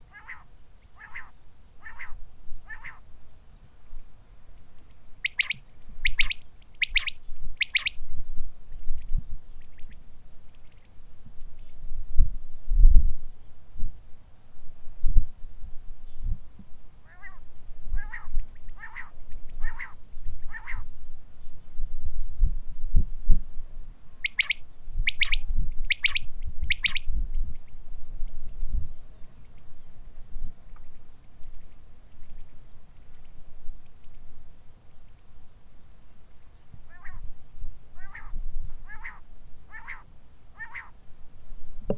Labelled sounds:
Common Quail (Coturnix coturnix)
- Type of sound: song
- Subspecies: conturbans
- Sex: male
- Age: adult
- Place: Caminho Atrás do Pico, Portugal
- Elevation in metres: 190
- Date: 2023-07-30 18:09